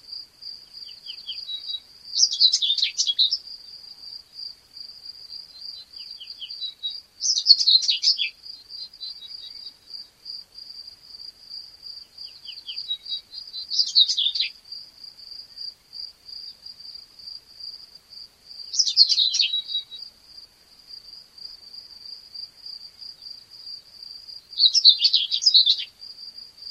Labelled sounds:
Common Whitethroat (Curruca communis)
- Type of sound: song